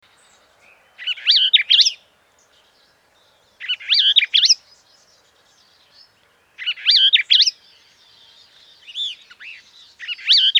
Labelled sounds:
Slaty Vireo (Vireo brevipennis)
- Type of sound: song
- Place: Monte Alban, Oaxaca, Mexico
- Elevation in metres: 1900
- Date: 2012-04-03 07:30
- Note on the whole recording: natural vocalization; song from a single bird moving low through dense thornscrub